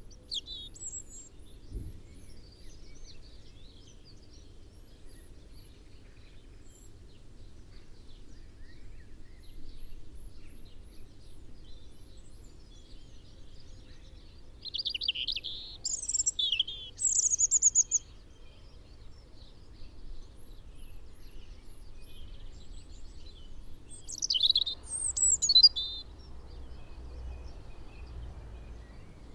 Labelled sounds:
European Robin (Erithacus rubecula)